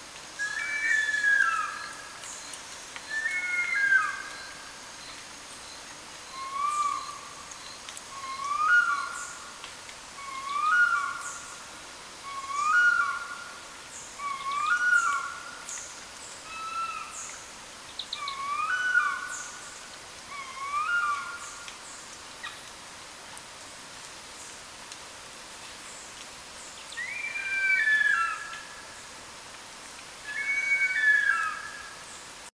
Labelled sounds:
Harpy Eagle (Harpia harpyja)
- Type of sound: call